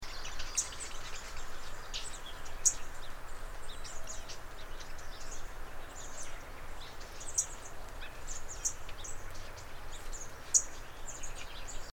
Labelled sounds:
Orange-crowned Warbler (Leiothlypis celata)
- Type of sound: call
- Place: Swan Lake, Victoria, Vancouver Island, BC, Canada
- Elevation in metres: 30
- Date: 2012-09-02 07:55